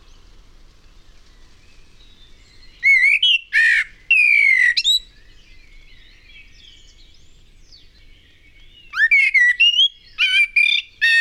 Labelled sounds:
Common Blackbird (Turdus merula)
- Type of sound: song